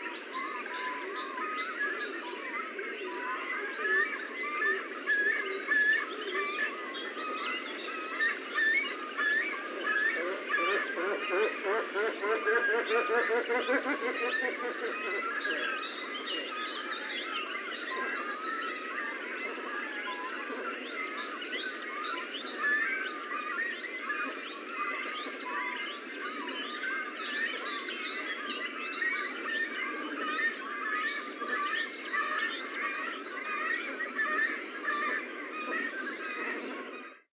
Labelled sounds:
Great Cormorant (Phalacrocorax carbo)